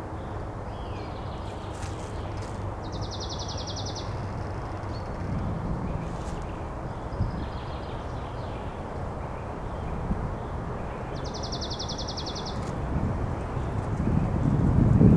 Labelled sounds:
Marsh Tit (Poecile palustris)
- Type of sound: song